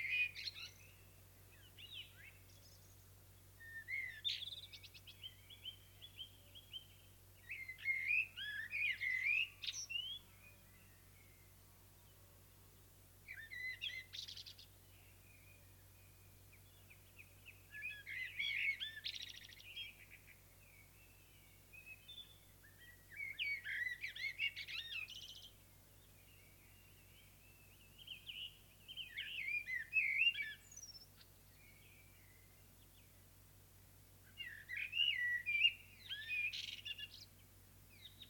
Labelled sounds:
Common Blackbird (Turdus merula)
- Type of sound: dawn song